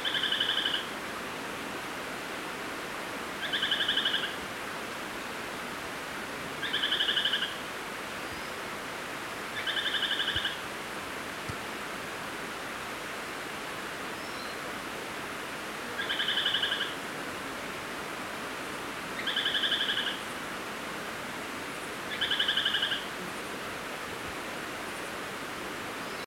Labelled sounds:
Spillmann's Tapaculo (Scytalopus spillmanni)
- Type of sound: scold